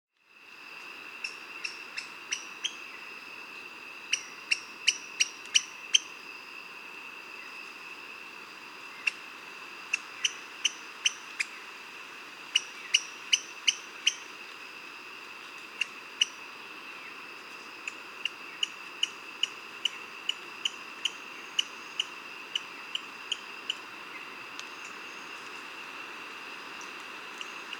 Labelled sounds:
Helmeted Pygmy Tyrant (Lophotriccus galeatus)
- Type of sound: call
- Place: Brownsberg, Brokopondo, Suriname
- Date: 2014-03-19 07:00